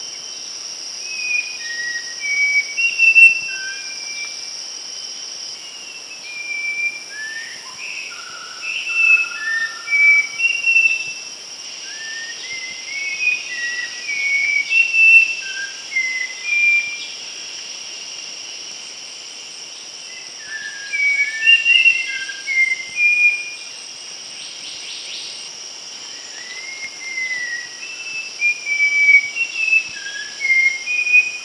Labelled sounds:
Rufous-crowned Babbler (Malacopteron magnum)
- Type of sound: duet, song
- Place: Peninsular Malaysia (near Simpang Pertang), Negeri Sembilan, Malaysia
- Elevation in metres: 110
- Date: 1984-08-03 11:10
- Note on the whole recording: 3 birds in tops of small trees in tall forest